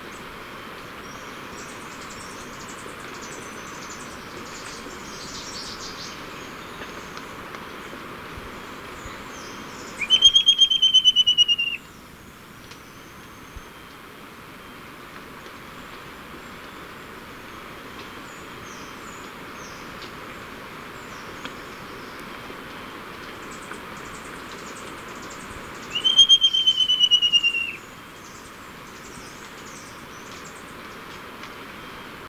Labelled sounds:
Slaty-crowned Antpitta (Grallaricula nana)
- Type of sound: song